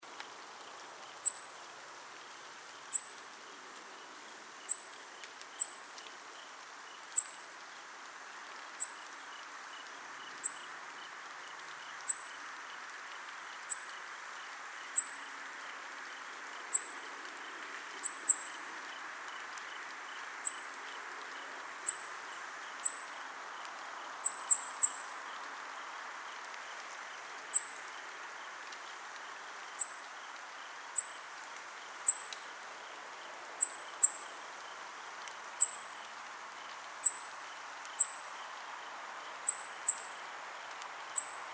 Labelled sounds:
Bachman's Sparrow (Peucaea aestivalis)
- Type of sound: alarm call
- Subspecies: illinoensis
- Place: Kisatchie National Forest (near Leesville), Vernon, Louisiana, United States
- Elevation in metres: 60
- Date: 2012-10-24 08:30
- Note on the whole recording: Alarm calls from a different bird than in XC113383 after playback, perched about 2.5m up in some dead shrubs in Loblolly/Long-leaf pine savanna